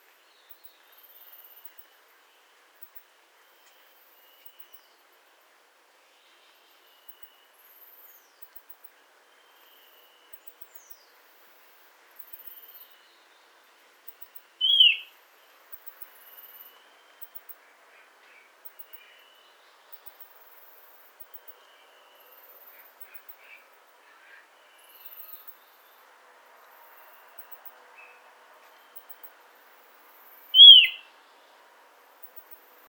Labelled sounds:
Ochre-fronted Antpitta (Grallaricula ochraceifrons)
- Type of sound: song
- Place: ACP Abra Patricia-Alto Nieva, San Martín, Peru
- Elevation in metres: 1950
- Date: 2010-01-03 06:00
- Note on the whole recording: the first two songs in the cut are of an alternate type heard a few times from this bird, the second two of the normal type